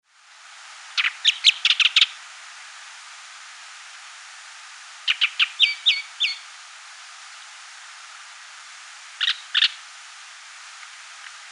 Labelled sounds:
Brown-backed Mockingbird (Mimus dorsalis)
- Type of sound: song
- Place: Angosto del Perchel, north of Abra Pampa, Jujuy, Argentina
- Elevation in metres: 2500
- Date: 2005-01-28 10:00
- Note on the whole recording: Near the small village of Angosto del Perchel, along the foad to La Quiaca, Quebrada de Humahuaca. Songs of a nesting bird, sex unknown